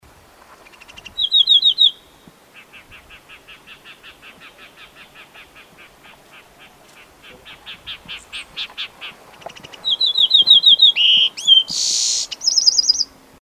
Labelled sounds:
Grass Wren (Cistothorus platensis)
- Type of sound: song
- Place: Nevado del Ruiz NP (Las Brisas), Colombia
- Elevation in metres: 4100
- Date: 2014-03-12